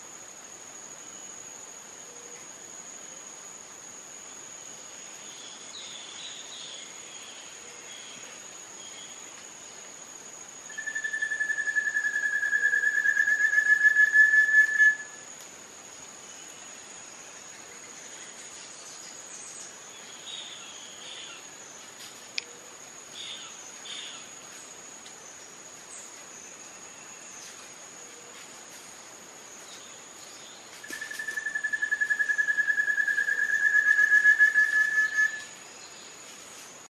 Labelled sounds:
Black-headed Antthrush (Formicarius nigricapillus)
- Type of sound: song